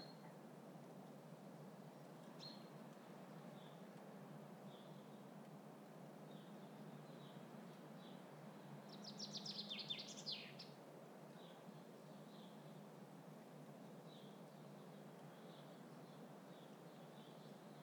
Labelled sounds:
Common Chaffinch (Fringilla coelebs)
- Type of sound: call